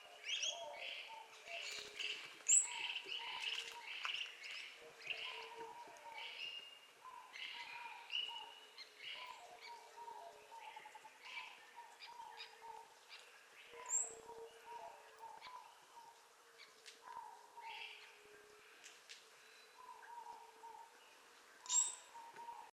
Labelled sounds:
Rufous-backed Thrush (Turdus rufopalliatus)
- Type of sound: call